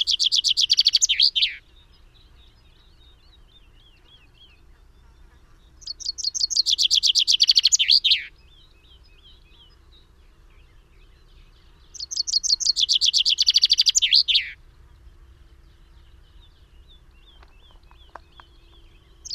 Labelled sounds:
Common Chaffinch (Fringilla coelebs)
- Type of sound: song